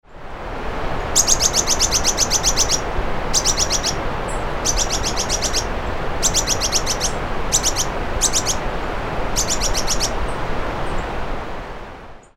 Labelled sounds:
Light-crowned Spinetail (Cranioleuca albiceps)
- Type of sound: call
- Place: below Sina, Puno, Peru
- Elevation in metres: 2800
- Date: 2011-05-05 11:55
- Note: After playback; 2 present but only 1 calling